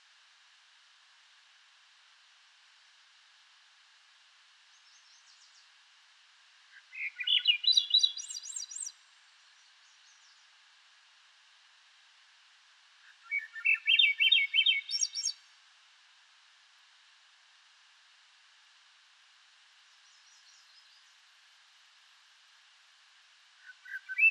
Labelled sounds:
Swainson's Thrush (Catharus ustulatus)
- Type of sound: song